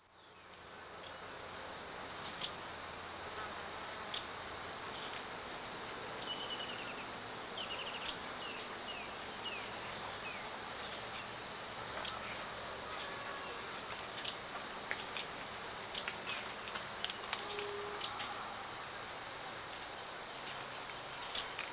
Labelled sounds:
Blackburnian Warbler (Setophaga fusca)
- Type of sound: call
- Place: Alto Bonito, Cañón del río Barbas, Vereda Cruces, Filandia, Quindío, Colombia
- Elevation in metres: 1850
- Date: 2009-03-13 07:30